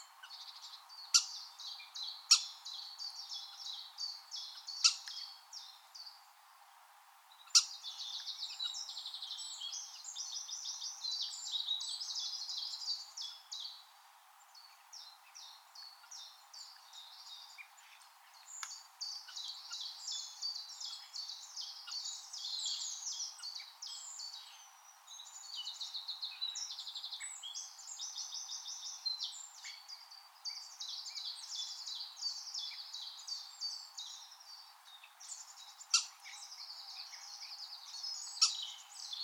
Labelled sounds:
Common Starling (Sturnus vulgaris)